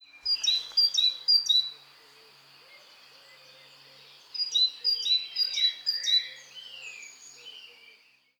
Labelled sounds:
Great Tit (Parus major)
- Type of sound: song
- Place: Sainte-Mondane, Dordogne, Nouvelle-Aquitaine, France
- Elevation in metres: 80
- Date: 2017-05-08 12:00